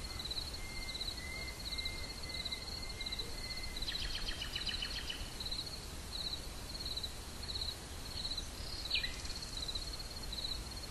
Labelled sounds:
Common Nightingale (Luscinia megarhynchos)
- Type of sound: song